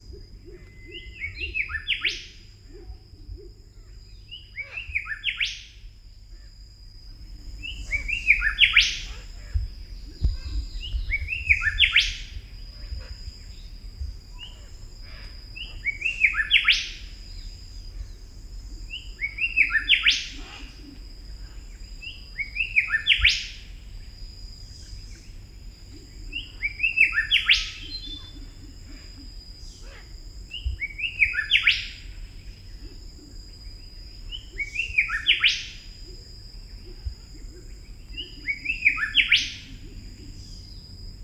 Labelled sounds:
Fiji Whistler (Pachycephala vitiensis)
- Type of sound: call
- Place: Cakaudrove, Northern Division, Fiji
- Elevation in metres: 280
- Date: 2017-07-30 08:38